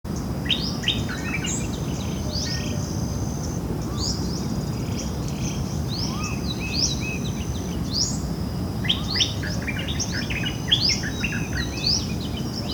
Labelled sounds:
Stripe-throated Bulbul (Pycnonotus finlaysoni)
- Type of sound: song
- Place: Tambon Sai Ma, Amphoe Mueang Nonthaburi, Chang Wat Nonthaburi, Thailand
- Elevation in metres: 10
- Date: 2018-01-15 07:30